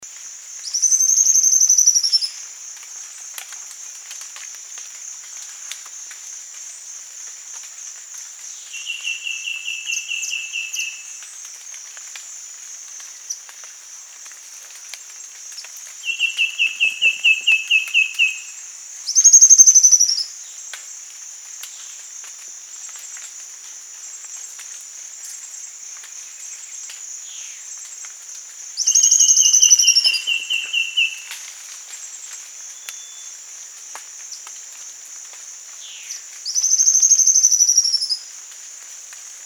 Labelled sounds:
Rufous-backed Stipplethroat (Epinecrophylla haematonota)
- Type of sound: song
- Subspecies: haematonota
- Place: Allpahuayo-Mishana Reserve, Loreto, Peru
- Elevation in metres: 130
- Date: 2015-12-21 07:00
- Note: Song in response to playback from a probable female about 2 m up in understory of varillal forest